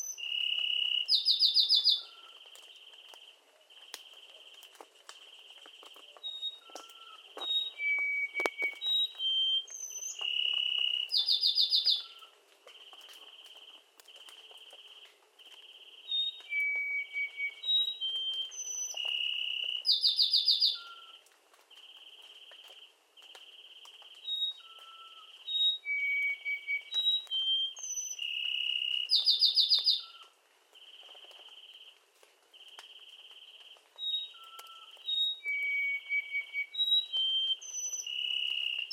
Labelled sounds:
Chestnut-breasted Wren (Cyphorhinus thoracicus)
- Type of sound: song